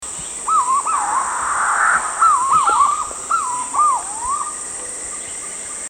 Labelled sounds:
Purple-throated Fruitcrow (Querula purpurata)
- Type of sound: song
- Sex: male
- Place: Rio Chandless - Parque Estadual Chandless, Manoel Urbano - Acre, Brazil
- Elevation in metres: 180
- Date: 2019-05-07 07:00